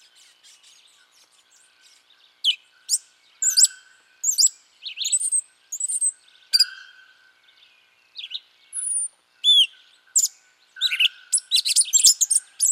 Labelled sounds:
Yellow-legged Thrush (Turdus flavipes)
- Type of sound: song